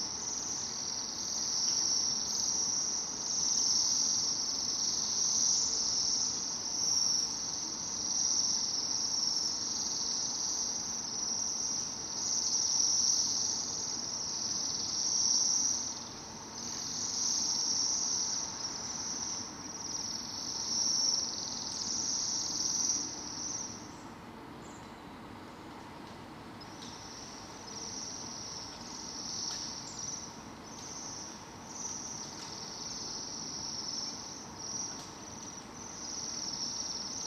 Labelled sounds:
Bohemian Waxwing (Bombycilla garrulus)